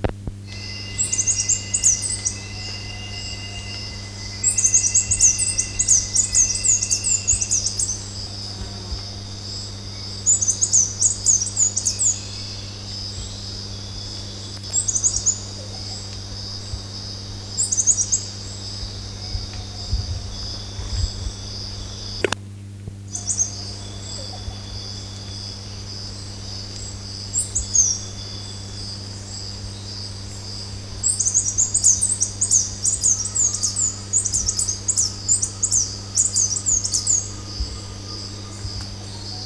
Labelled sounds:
Pale-tailed Barbthroat (Threnetes leucurus)
- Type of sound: song